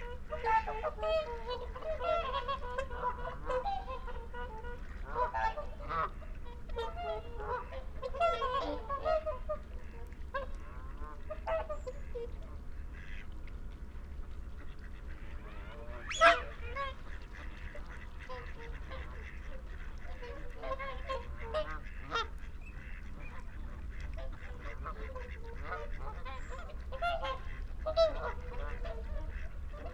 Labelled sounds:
Whooper Swan (Cygnus cygnus)